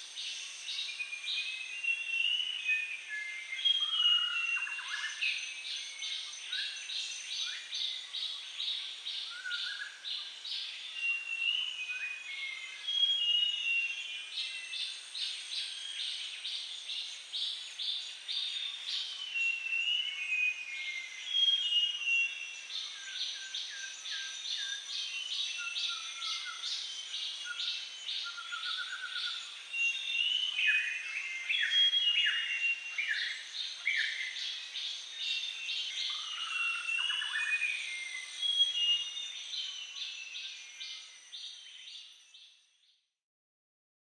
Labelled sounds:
Moustached Babbler (Malacopteron magnirostre)